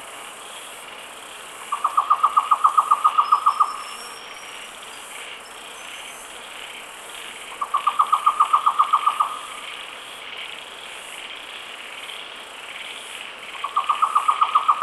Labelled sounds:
Yellow-throated Honeyeater (Nesoptilotis flavicollis)
- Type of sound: call